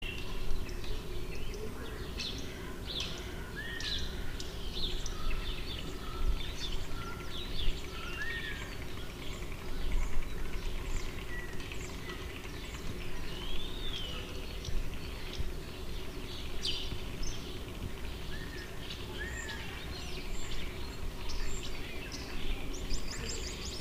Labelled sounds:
Spotless Starling (Sturnus unicolor)
- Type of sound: song
- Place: Sierra de Segura (near Santiago de la Espada), Jaén, Andalucía, Spain
- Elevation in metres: 1300
- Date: 2020-04-03 18:30
- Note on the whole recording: Estornino negro incluyendo una imitación de autillo en su repertorio